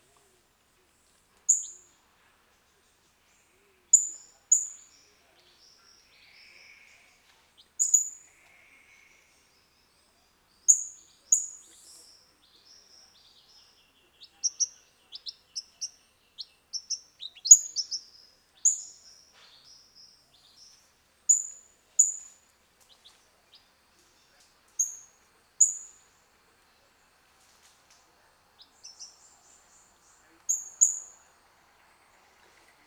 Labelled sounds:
Green Catbird (Ailuroedus crassirostris)
- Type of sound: call
- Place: O'Reilly's Rainforest Retreat, Lamington National Park, Queensland, Australia
- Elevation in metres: 900
- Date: 2016-01-04 15:15
- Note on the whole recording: calls from a bird moving high through disturbed woodland near a campground, surrounded by tall rainforest